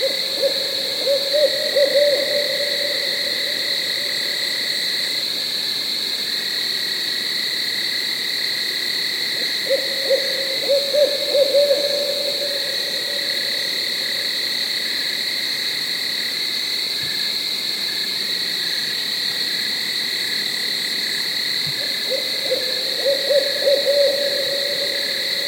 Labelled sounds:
Barred Owl (Strix varia)
- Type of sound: call